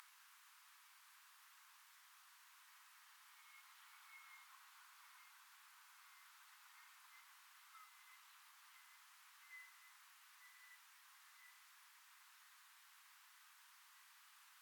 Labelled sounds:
Common Scoter (Melanitta nigra)
- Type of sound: nocturnal flight call
- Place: Great Britain (near Nafferton), East Riding of Yorkshire, England, United Kingdom
- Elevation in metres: 10
- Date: 2021-03-21 21:52
- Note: Common Scoter overland passage long calls. High pass filter 1khz, 10 dB amplification and noise reduction